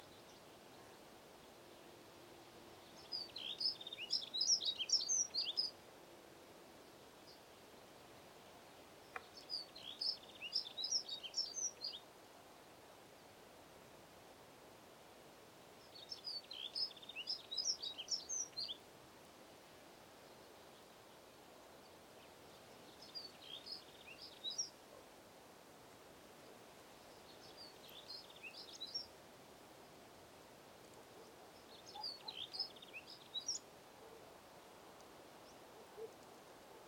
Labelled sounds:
Dunnock (Prunella modularis)
- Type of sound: song
- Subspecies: modularis
- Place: Riedensee (near Bastorf), Mecklenburg-Vorpommern, Germany
- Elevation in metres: 0
- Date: 2019-04-17 10:30
- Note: moderate high pass filter and noise reduction